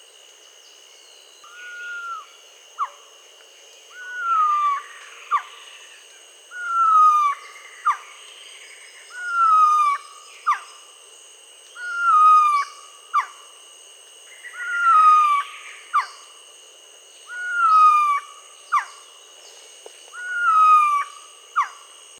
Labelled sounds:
Pavonine Quetzal (Pharomachrus pavoninus)
- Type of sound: song